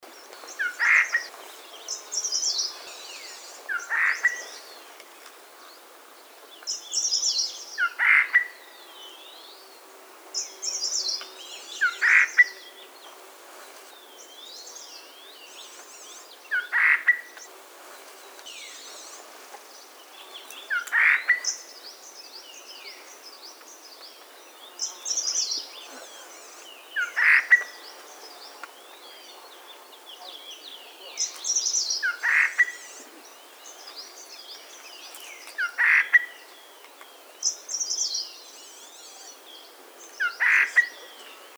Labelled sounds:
Great Parrotbill (Conostoma aemodium)
- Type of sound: song
- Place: Emei Shan summit (Leshan), Sichuan, China
- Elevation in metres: 3000
- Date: 2014-05-28 09:48